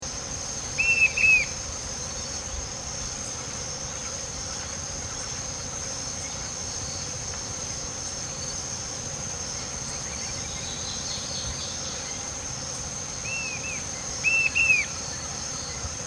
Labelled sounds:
Yellow-crowned Tyrannulet (Tyrannulus elatus)
- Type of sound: call
- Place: Flor d'Oro, Noel Kempff Mercado NP, Santa Cruz, Bolivia
- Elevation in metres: 200
- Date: 2001-10-09 6:11
- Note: In the cerrado